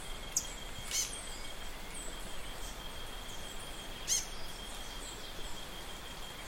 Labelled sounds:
Rufous-headed Tanager (Hemithraupis ruficapilla)
- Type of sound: call
- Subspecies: ruficapilla
- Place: Rio Bonito de Baixo - Nova Friburgo - RJ, Brazil
- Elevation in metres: 850
- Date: 2017-03-12 06:30